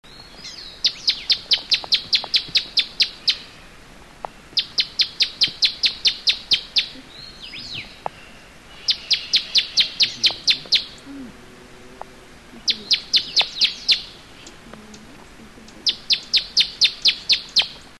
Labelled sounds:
Bolivian Earthcreeper (Tarphonomus harterti)
- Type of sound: song
- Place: Chuquisaca: Cerro Palmarcito, Bolivia
- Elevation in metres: 2450
- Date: 1995-03-14
- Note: Same bird as XC19561, a female, collected (CBF 02783)